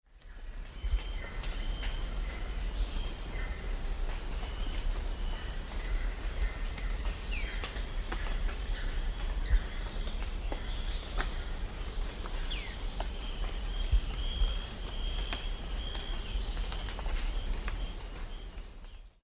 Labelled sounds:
White-whiskered Puffbird (Malacoptila panamensis)
- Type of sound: alarm call
- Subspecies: poliopis
- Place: Esmeraldas: Playa de Oro, village and vicinity, Río Santiago, Ecuador
- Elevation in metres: 80
- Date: 1997-08-15